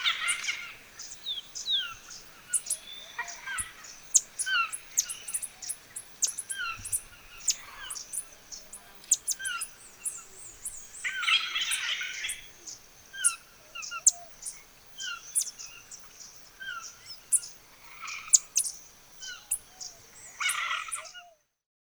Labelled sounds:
Spotted Tanager (Ixothraupis punctata)
- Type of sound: Call